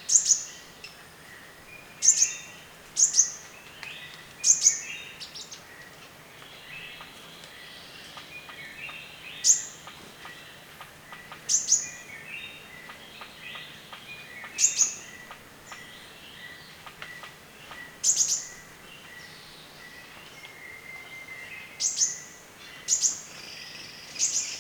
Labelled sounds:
Crimson Sunbird (Aethopyga siparaja)